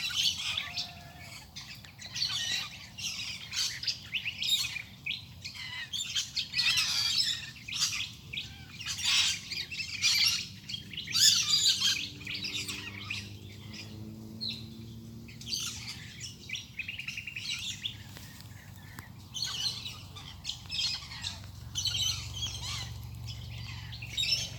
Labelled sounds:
Red-collared Lorikeet (Trichoglossus rubritorquis)
- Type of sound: call